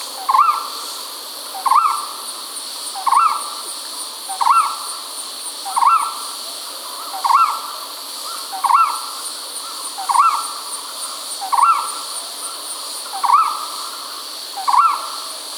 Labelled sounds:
Necklaced Barbet (Psilopogon auricularis)
- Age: adult
- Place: West of Ho Tuyen Lam Lake, Vietnam
- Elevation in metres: 1500
- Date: 2023-03-17 15:30